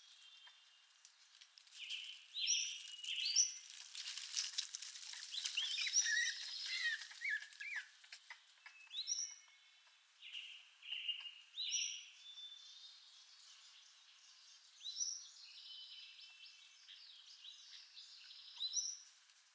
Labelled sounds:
Hermit Thrush (Catharus guttatus)
- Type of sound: song